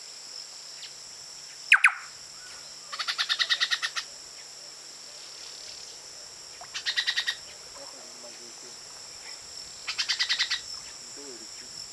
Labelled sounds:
Papyrus Gonolek (Laniarius mufumbiri)
- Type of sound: song
- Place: Mabamba Swamp, Uganda
- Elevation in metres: 1100
- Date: 2018-07-10 00:00